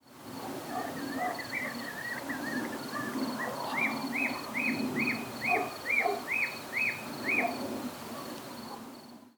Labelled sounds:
Eurasian Oystercatcher (Haematopus ostralegus)
- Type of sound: call
- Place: Torre D'Aires, Luz de Tavira, Tavira, Faro District, Portugal
- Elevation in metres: 0
- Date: 2022-02-19 19:01